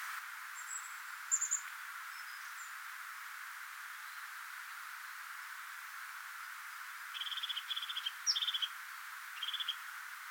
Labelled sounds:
European Crested Tit (Lophophanes cristatus)
- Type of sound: call
- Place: Siebentischwald, Augsburg, Bavarian Swabia, Bavaria(katta 1), Germany
- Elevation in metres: 500
- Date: 2016-02-09 10:00